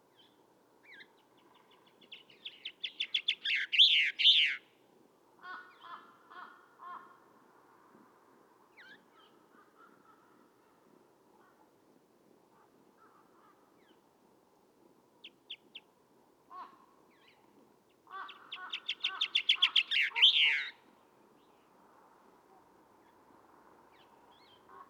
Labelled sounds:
Tenerife Blue Chaffinch (Fringilla teydea)